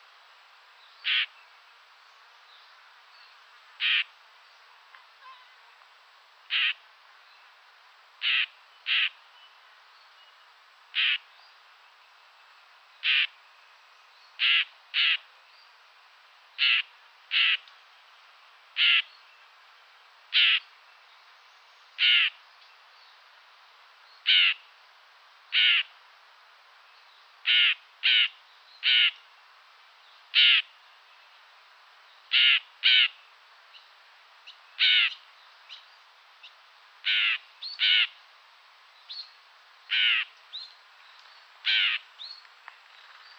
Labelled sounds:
Rose-throated Tanager (Piranga roseogularis)
- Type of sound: call
- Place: Sendero de Xocen, Mexico
- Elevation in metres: 30
- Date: 2016-08-19 16:30